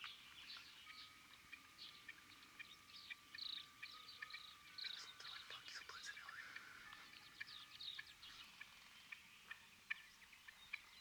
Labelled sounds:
Rock Partridge (Alectoris graeca)
- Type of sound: song